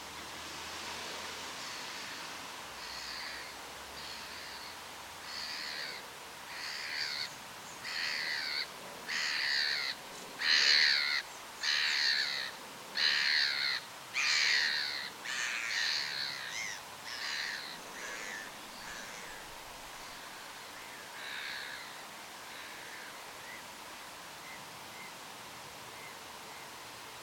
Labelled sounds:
Black-headed Gull (Chroicocephalus ridibundus)
- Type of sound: flight call
- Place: Great Britain (near Hemel Hempstead), Hertfordshire, England, United Kingdom
- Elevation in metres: 100
- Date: 2020-11-13 07:38